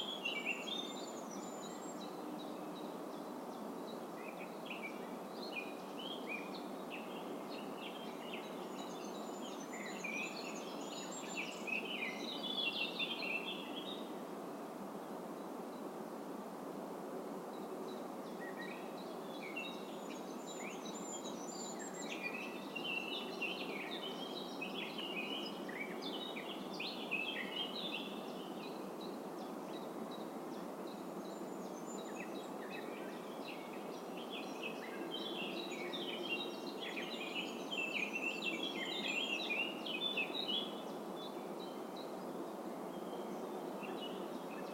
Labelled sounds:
Eurasian Blackcap (Sylvia atricapilla)
- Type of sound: song